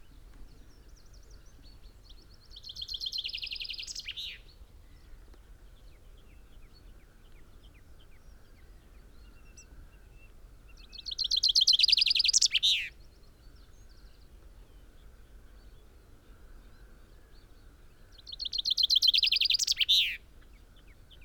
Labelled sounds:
Common Chaffinch (Fringilla coelebs)
- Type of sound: song
- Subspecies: coelebs
- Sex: male
- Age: adult
- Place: Ryedale District, (near Helperthorpe), North Yorkshire, England, United Kingdom
- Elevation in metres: 90
- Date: 2021-03-20 07:52